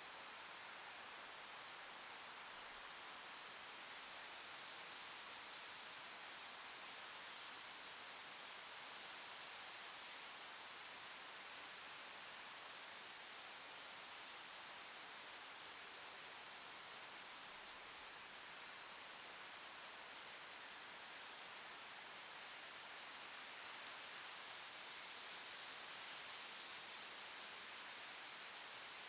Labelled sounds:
Goldcrest (Regulus regulus)
- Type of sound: call